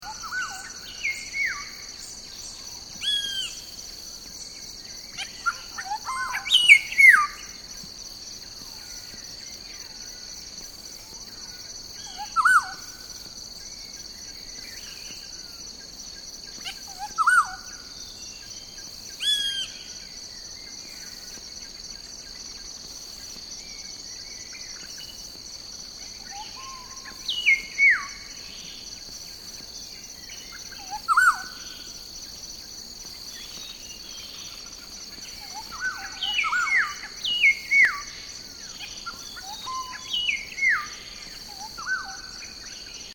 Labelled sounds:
Black-hooded Oriole (Oriolus xanthornus)
- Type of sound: song
- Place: Vietnam Cat Tien National Park, Cochinchina, Vietnam